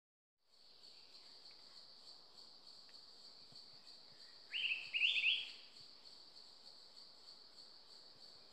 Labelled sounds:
Araripe Manakin (Antilophia bokermanni)
- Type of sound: song
- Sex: male
- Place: Fonte do Clube Serrano, Crato, Ceará, Brazil
- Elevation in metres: 800
- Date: 2018-11-19 11:00